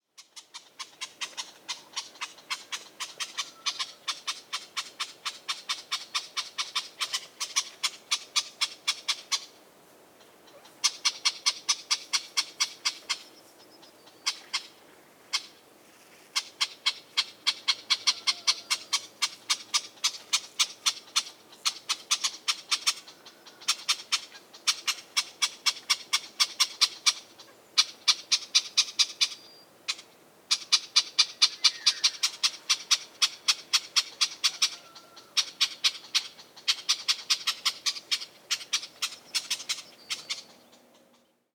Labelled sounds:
Red-backed Shrike (Lanius collurio)
- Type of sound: alarm call
- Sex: female
- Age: adult
- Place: Gmina Narewka (near Siemianówka), Powiat hajnowski, Podlaskie, Poland
- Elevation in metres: 150
- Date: 2021-07-19 04:55
- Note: Alarm in the presence of cat. Small farming settlement at the edge of Białowieża forest, ME 66, Tascam Dr-100 MK III